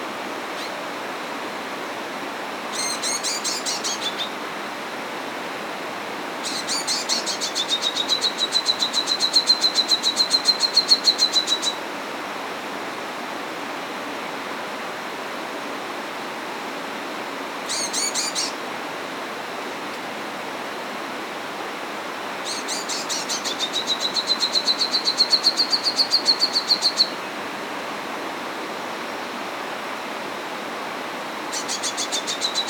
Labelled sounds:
Luzon Sunbird (Aethopyga jefferyi)
- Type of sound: call